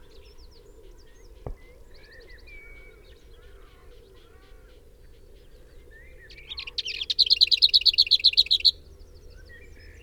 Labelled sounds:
Lesser Whitethroat (Curruca curruca)
- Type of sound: song